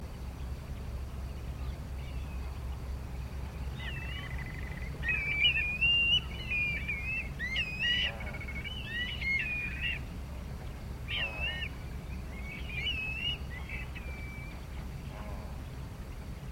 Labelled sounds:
Grey Plover (Pluvialis squatarola)
- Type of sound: call
- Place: Walvis Bay, Erongo Region, Namibia
- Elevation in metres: 0
- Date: 2016-10-20 02:00